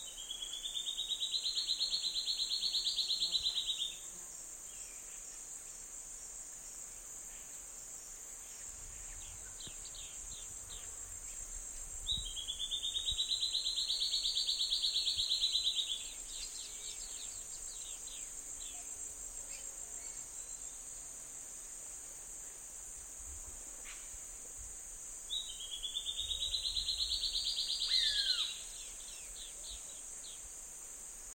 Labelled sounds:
Silvered Antbird (Sclateria naevia)